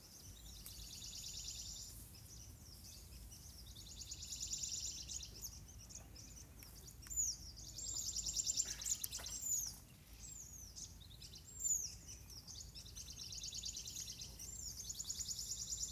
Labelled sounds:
Grey-breasted Prinia (Prinia hodgsonii)
- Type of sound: song
- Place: Yeddumailaram, Medak, Telangana, India
- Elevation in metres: 600
- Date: 2018-01-14 08:30